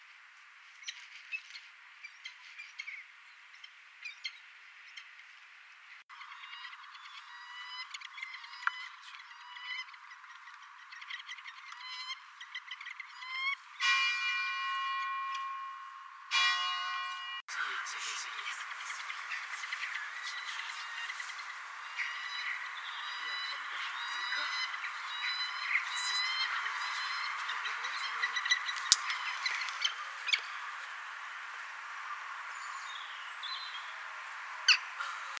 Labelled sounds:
Peregrine Falcon (Falco peregrinus)
- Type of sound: call, duet
- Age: adult
- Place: COMINES-WARNETON, Warneton, Eglise., Belgium
- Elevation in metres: 20
- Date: 2022-03-09 16:00